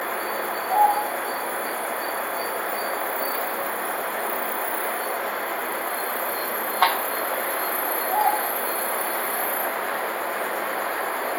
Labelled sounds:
Pemba Scops Owl (Otus pembaensis)
- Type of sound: song
- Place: Mzambaraoni, Pemba Island, North Pemba Region, Tanzania
- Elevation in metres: 20
- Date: 2019-07-26 02:00
- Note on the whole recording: ZOOM H5 EM-172 overnight recording by Helle Goldman